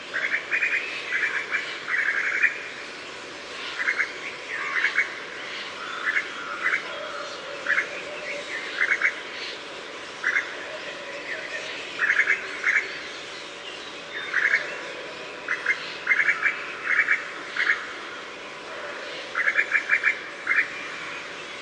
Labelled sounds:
Asian Koel (Eudynamys scolopaceus)
- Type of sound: call
- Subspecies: scolopaceus
- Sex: female
- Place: Pune, Pune, Maharashtra, India
- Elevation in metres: 600
- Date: 2018-07-28 06:06